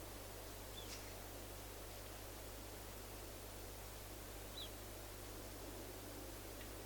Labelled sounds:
Little Ringed Plover (Charadrius dubius)
- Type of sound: nocturnal flight call
- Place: Põlde (near Kaasiku), Saue Parish, Harju maakond, Estonia
- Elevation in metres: 40
- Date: 2022-04-05 23:30